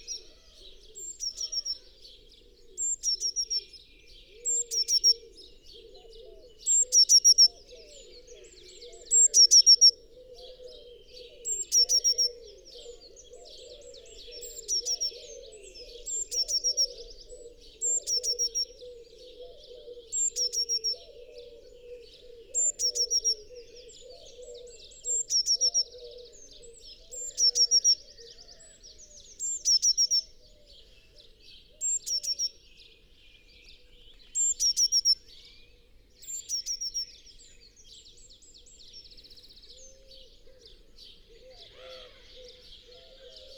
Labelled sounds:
Eurasian Blue Tit (Cyanistes caeruleus)
- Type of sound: call